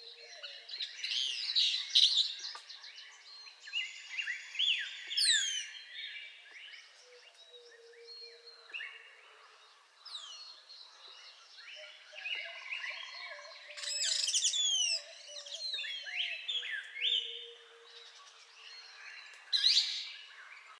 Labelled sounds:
Thick-billed Kingbird (Tyrannus crassirostris)
- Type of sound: call